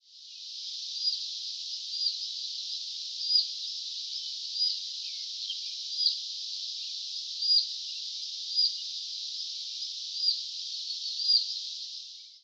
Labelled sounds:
Collared Flycatcher (Ficedula albicollis)
- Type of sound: call
- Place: Tychy Hetmańska (near Tychy), Tychy, śląskie, Poland
- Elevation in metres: 260
- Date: 2019-04-26 03:58
- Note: In my garden. Nocturnal recording in the city, high and low pass filters, ZOOM H1